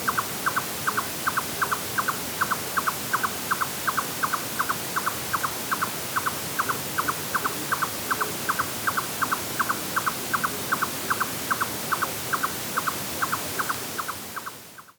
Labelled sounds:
Red-necked Nightjar (Caprimulgus ruficollis)
- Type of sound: song